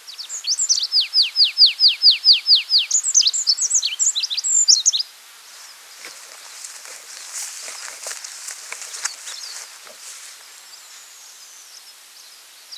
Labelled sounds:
Olive-backed Pipit (Anthus hodgsoni)
- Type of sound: song